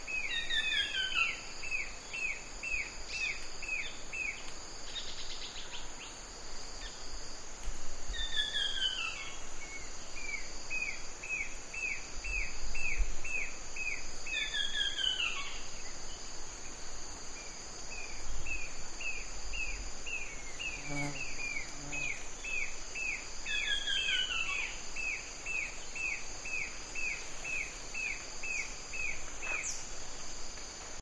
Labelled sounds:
Ihering's Antwren (Myrmotherula iheringi)
- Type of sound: song